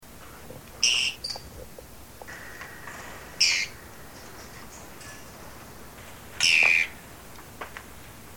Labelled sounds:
Loggerhead Shrike (Lanius ludovicianus)
- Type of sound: call, song
- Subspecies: mearnsi
- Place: San Clemente Island, United States
- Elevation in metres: 110
- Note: Various softer notes from a captive bird. A louder version of the first note is a typical part of the song of wild birds. These were individual and isolated notes, and the intervals have been shortened considerably to reduce track length